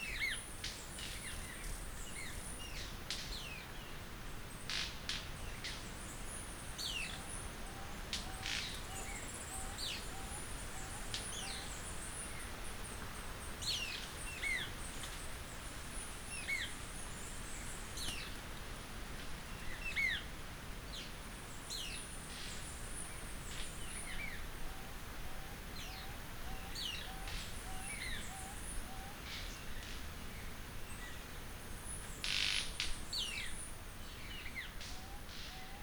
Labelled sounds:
Golden-collared Manakin (Manacus vitellinus)
- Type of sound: song